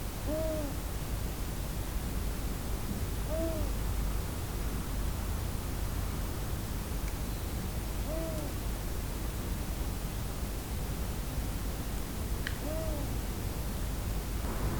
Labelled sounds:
Long-eared Owl (Asio otus)
- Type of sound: call, song
- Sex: female, male
- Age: adult
- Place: Amersfoort, Amersfoort, Utrecht, Netherlands
- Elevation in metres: 30
- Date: 2020-02-05 00:30
- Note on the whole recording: different songs, calls, and wingbeats of probably 2 owls